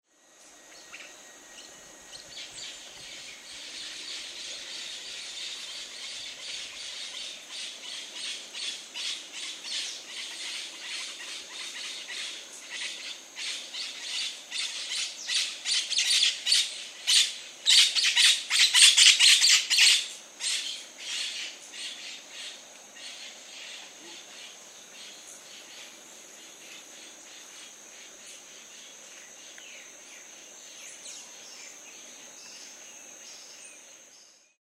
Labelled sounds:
Blue-headed Parrot (Pionus menstruus)
- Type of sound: flight call
- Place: Reserva Natural Cauquitá, Colombia
- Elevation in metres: 1100
- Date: 2019-02-22 17:30